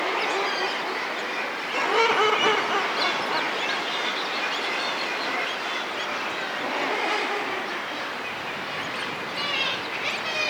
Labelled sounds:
Thick-billed Murre (Uria lomvia)
- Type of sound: call, song
- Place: Westfjords Region, Iceland
- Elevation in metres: 140
- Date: 2018-07-21 08:00